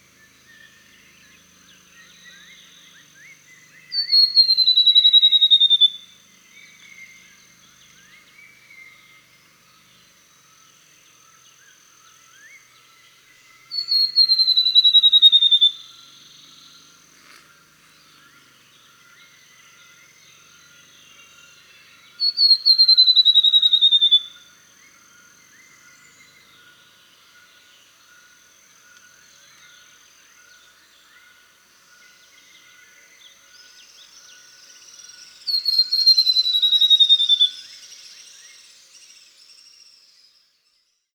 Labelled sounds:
Grey-throated Babbler (Stachyris nigriceps)
- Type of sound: song